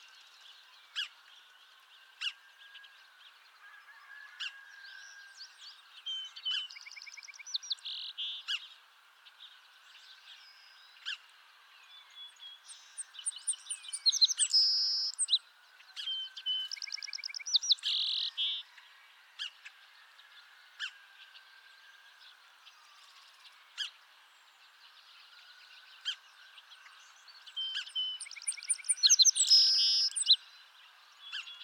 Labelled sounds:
Savannah Sparrow (Passerculus sandwichensis)
- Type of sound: song